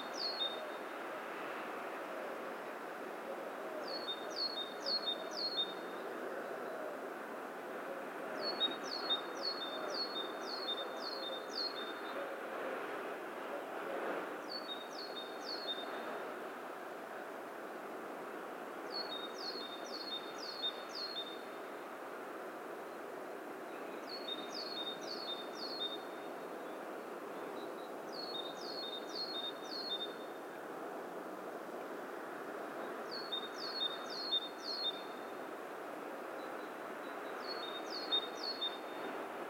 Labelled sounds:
Great Tit (Parus major)
- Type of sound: song